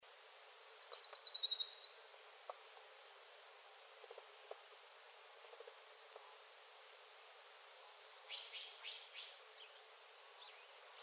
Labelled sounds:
Colima Warbler (Leiothlypis crissalis)
- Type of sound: song
- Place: Laguna Meadows trail, Chisos Mts, Brewster Co., TX, United States
- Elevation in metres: 1965
- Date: 2007-04-25 10:00
- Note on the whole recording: Natural song of male in Pinyon Pine/oak/juniper woodland